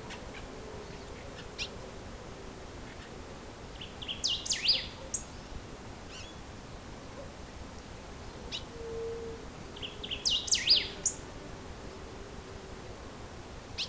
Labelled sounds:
Golden-billed Saltator (Saltator aurantiirostris)
- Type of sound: song